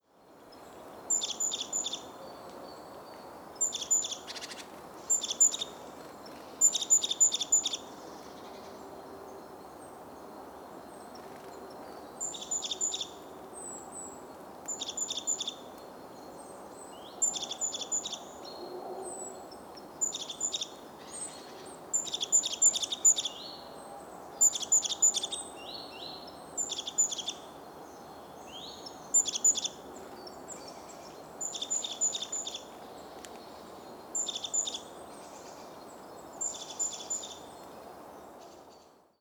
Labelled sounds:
Great Tit (Parus major)
- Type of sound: alarm call, call
- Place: ROD Browarnik (near Tychy), Tychy, śląskie, Poland
- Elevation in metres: 260
- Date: 2021-02-18 10:12